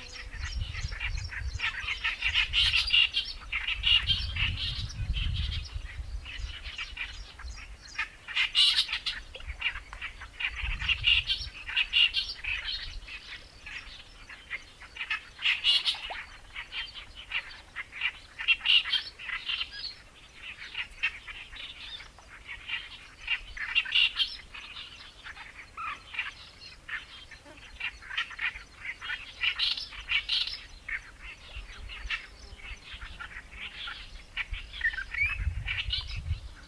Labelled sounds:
Clamorous Reed Warbler (Acrocephalus stentoreus)
- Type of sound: song